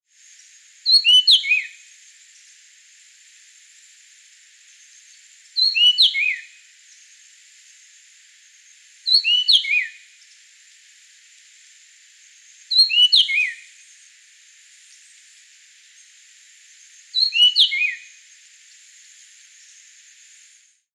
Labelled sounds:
White-breasted Wood Wren (Henicorhina leucosticta)
- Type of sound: song
- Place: El Placer, Esmeraldas, Ecuador
- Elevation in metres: 600
- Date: 1992-12-15 07:15
- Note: ID certainty 100%. (Archiv. tape 22 side A track 9 seq. A)